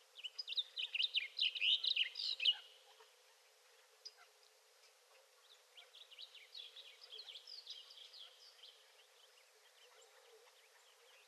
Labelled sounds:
Blue Grosbeak (Passerina caerulea)
- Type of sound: song